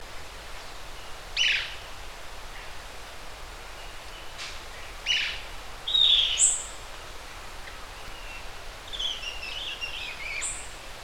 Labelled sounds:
Scaled Woodcreeper (Lepidocolaptes squamatus)